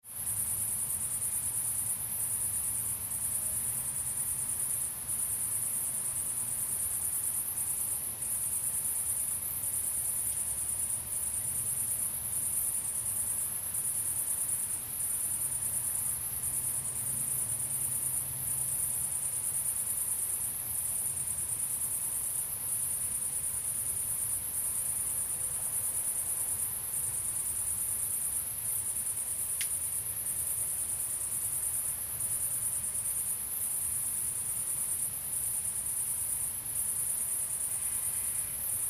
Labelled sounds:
Great Green Bush-cricket (Tettigonia viridissima)
- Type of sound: song
- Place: Turzyn, Mazowieckie Voivodeship, Poland
- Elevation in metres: 80
- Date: 2019-08-17 21:30
- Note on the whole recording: Habitat: meadows in river valley